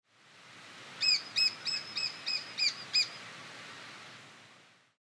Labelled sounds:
Lesser Spotted Woodpecker (Dryobates minor)
- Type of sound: call
- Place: Björn, Uppland, Sweden
- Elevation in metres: 50
- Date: 2012-09-16